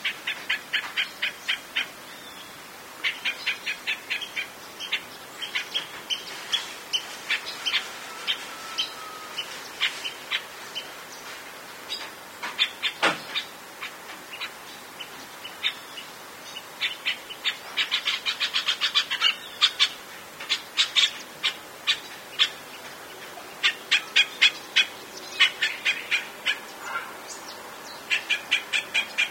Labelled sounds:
Yellow-rumped Cacique (Cacicus cela)
- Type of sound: call